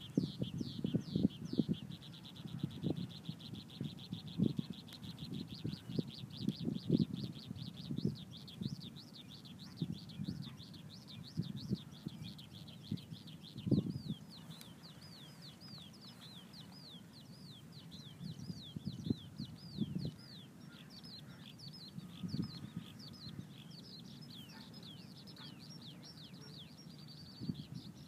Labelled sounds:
Oriental Skylark (Alauda gulgula)
- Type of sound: song